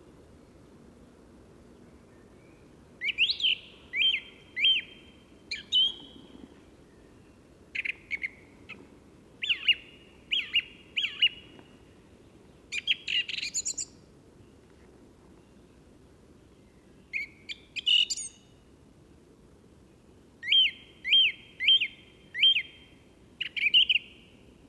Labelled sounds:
Song Thrush (Turdus philomelos)
- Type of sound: song